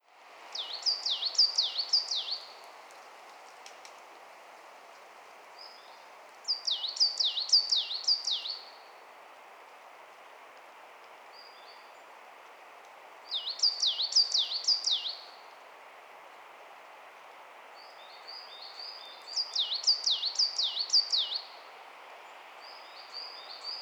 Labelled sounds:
Coal Tit (Periparus ater)
- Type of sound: song
- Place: Sainte-Colombe-sur-Guette, Aude, Occitanie, France
- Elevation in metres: 1200
- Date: 2021-02-21 12:45
- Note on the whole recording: High-pass filtered (1250Hz, 12dB). fr-2le + pro mini parabolic